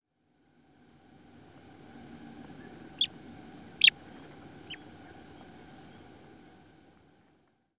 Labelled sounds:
Red-necked Stint (Calidris ruficollis)
- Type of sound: call, flight call
- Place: Jiuduansha Wetland National Nature Reserve, Shanghai, China
- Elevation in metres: 0
- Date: 2023-09-08 05:00